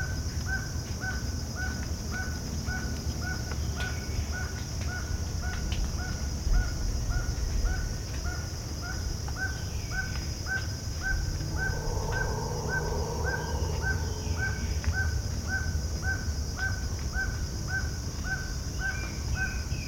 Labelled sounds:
Crimson-rumped Toucanet (Aulacorhynchus haematopygus)
- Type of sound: song